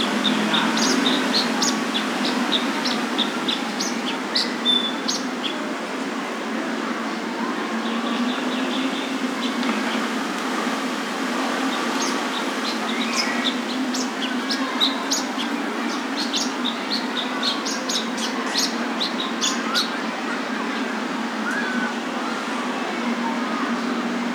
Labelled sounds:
Black Bulbul (Hypsipetes leucocephalus)
- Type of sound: song